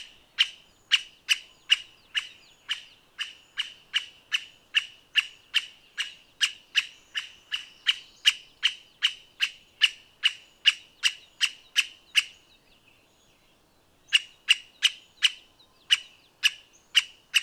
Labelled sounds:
Himalayan Woodpecker (Dendrocopos himalayensis)